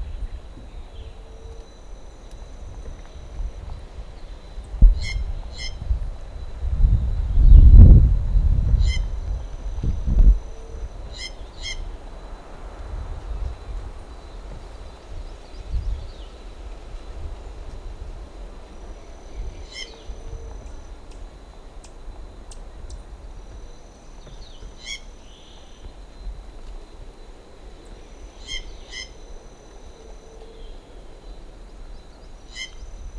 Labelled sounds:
Green Jay (Cyanocorax luxuosus)
- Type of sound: call